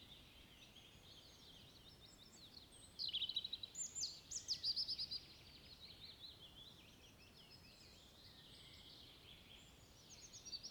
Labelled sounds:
European Robin (Erithacus rubecula)
- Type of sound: song